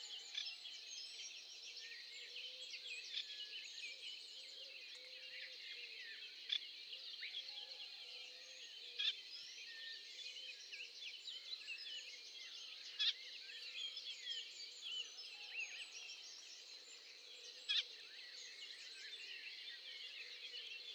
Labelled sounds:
Eurasian Reed Warbler (Acrocephalus scirpaceus)
- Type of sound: "djieh", "drett", call, various calls
- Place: Gif-sur-Yvette, Essonne, Île-de-France, France
- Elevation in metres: 70
- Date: 2020-06-20 05:00